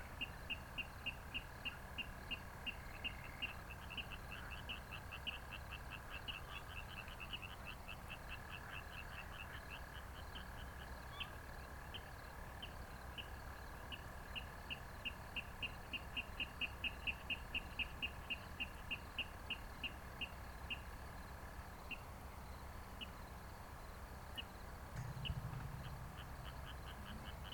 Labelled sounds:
Water Rail (Rallus aquaticus)
- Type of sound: song